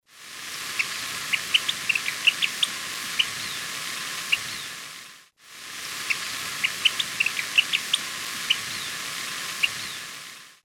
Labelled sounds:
Paramo Ground Tyrant (Muscisaxicola alpinus)
- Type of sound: call, interaction calls
- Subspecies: alpina
- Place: Napo: Antisana, Ecuador
- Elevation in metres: 4500